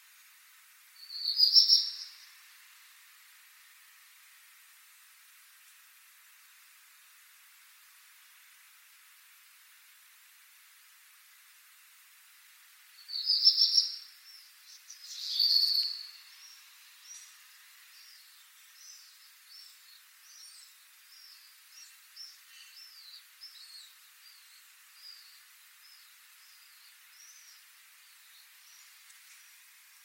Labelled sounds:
Black Redstart (Phoenicurus ochruros)
- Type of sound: song